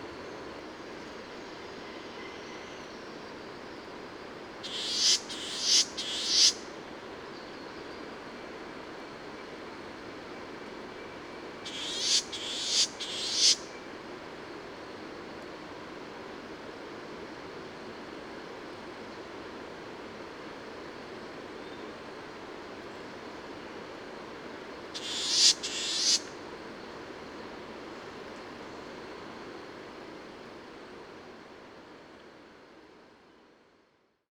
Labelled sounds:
Rufous-naped Bellbird (Aleadryas rufinucha)
- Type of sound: alarm call